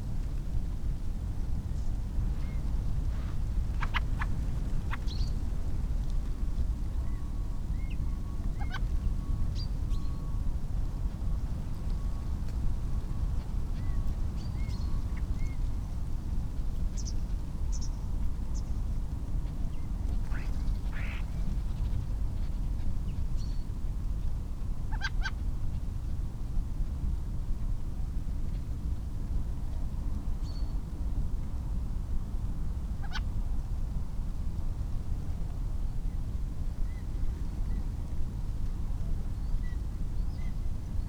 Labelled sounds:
Fieldfare (Turdus pilaris)